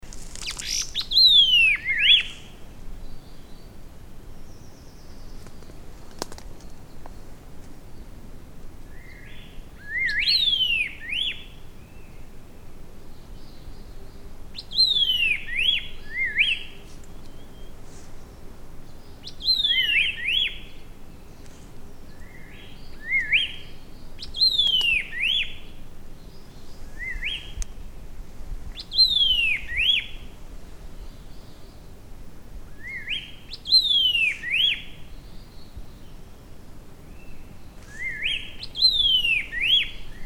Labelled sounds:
Scaly Laughingthrush (Trochalopteron subunicolor)
- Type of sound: song
- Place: Eaglenest Wildlife Sanctuary, Arunachal Pradesh, India
- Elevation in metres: 2700
- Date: 2012-04-22 11:00
- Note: Natural song. Possibly two birds calling